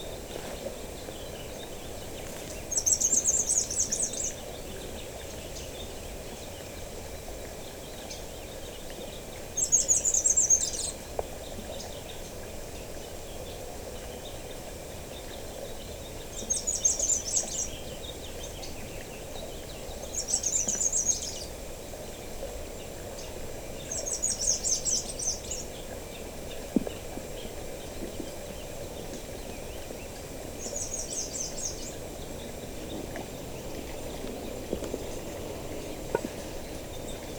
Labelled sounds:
Cinnamon-bellied Flowerpiercer (Diglossa baritula)
- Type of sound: song